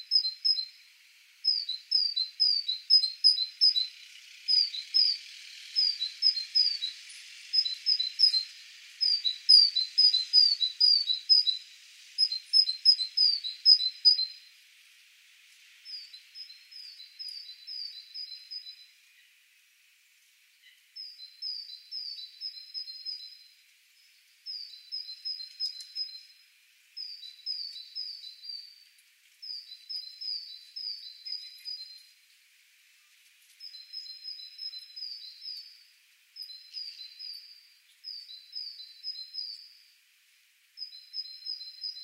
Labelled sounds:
Great Tit (Parus major)